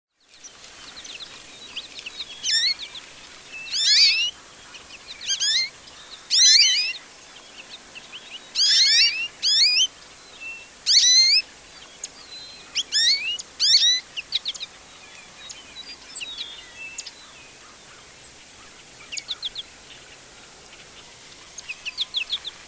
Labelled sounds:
American Goldfinch (Spinus tristis)
- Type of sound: call
- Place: River Lakes Conservation Area near Viera, Brevard Co, Florida, United States
- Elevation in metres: 0
- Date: 2018-12-18 07:49
- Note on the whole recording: two on fence